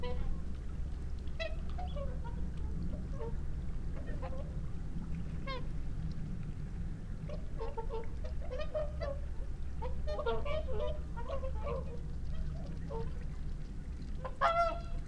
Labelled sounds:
Whooper Swan (Cygnus cygnus)
- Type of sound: call, flight call
- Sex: female, male
- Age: adult
- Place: Dumfries and Galloway, Scotland, United Kingdom
- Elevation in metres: 10
- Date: 2022-02-02 17:15
- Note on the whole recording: Whooper swan calls ... xlr SASS on tripod to Zoom H5 ... time edited unattended extended recording ... background noise ... Scottish Water Hide